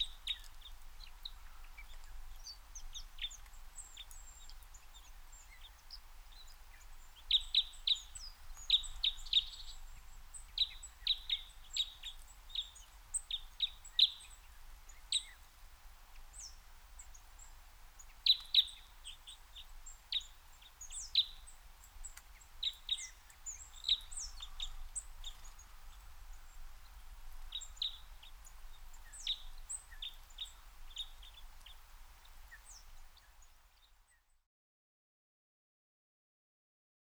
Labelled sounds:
Red Crossbill (Loxia curvirostra)